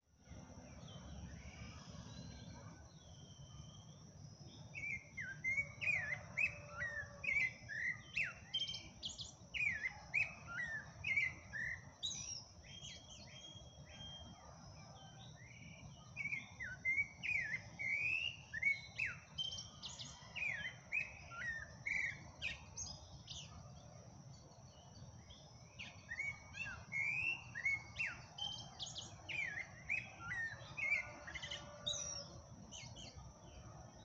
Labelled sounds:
Clay-colored Thrush (Turdus grayi)
- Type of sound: song
- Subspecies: grayi
- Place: Tapachula de Córdova y Ordoñez, Tapachula, Chiapas, Mexico
- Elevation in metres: 140
- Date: 2021-06-30 06:30